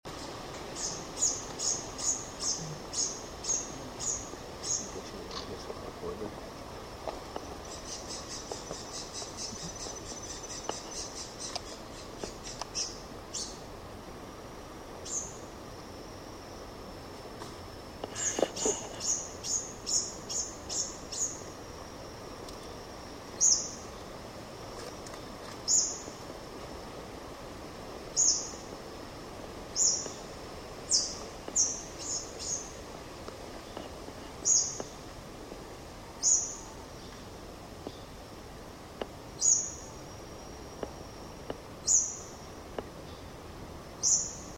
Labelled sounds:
Sulphur-breasted Myzomela (Myzomela jugularis)
- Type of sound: call
- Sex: male
- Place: Colo-i Suva Forest Park, Fiji
- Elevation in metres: 190
- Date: 2015-09-13 09:00
- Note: Foraging and calling well in flowering tree